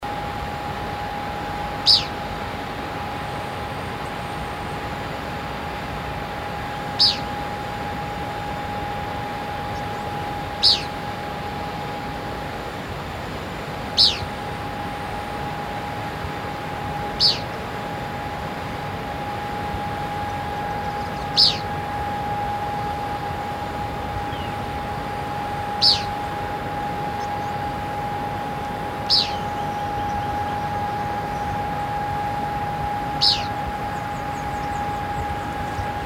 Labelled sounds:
Coopmans's Elaenia (Elaenia brachyptera)
- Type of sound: call
- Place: Napo: Río Quijos at El Salado oil pumping station, Ecuador
- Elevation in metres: 1277
- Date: 2014-03-04 06:20
- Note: In Tessaria and other low shrubs